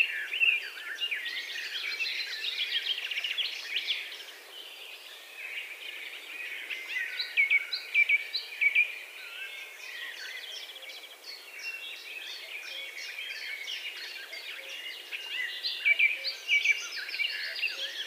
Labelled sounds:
Willow Warbler (Phylloscopus trochilus)
- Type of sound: song